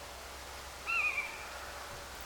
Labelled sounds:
Common Buzzard (Buteo buteo)
- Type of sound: call, nocturnal flight call
- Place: Arrondissement de Poitiers (near Liniers), Vienne, Nouvelle-Aquitaine, France
- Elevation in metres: 130
- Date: 2022-10-08 00:00